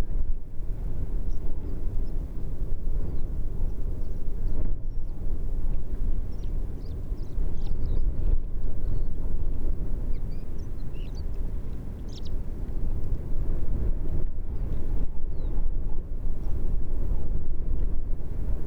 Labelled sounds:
Horned Lark (Eremophila alpestris)
- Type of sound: call
- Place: Oostvoorne, Voorne aan Zee, Zuid-Holland, Netherlands
- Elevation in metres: 10
- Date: 2024-01-13 10:00
- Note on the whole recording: Flock of 9 birds